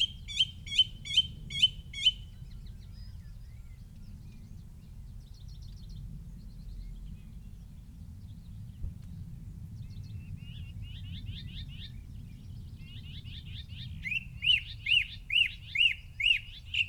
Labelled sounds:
Song Thrush (Turdus philomelos)
- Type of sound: song